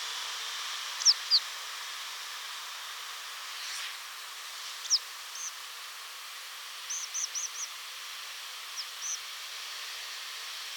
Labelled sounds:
Western Yellow Wagtail (Motacilla flava)
- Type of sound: flight call
- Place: Premià de Mar, Spain
- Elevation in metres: 0
- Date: 2022-09-09 07:00